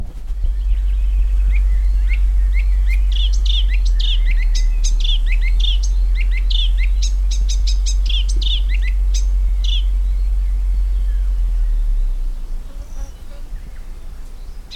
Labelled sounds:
Melodious Warbler (Hippolais polyglotta)
- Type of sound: song
- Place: Cafragna Parma, Italy
- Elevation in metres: 250
- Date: 2010-05-23 11:30